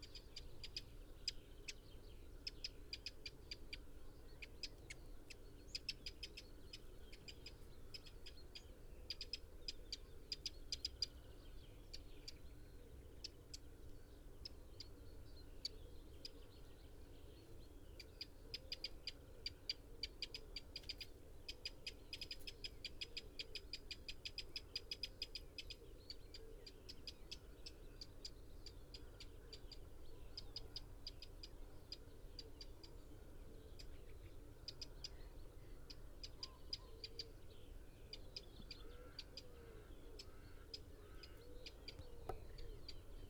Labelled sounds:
Eurasian Wren (Troglodytes troglodytes)
- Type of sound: call
- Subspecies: troglodytes
- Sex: male
- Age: adult
- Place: Ryedale District (near Helperthorpe), North Yorkshire, England, United Kingdom
- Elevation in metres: 80
- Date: 2022-04-03 06:47
- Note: Wren call ... not edited ... background noise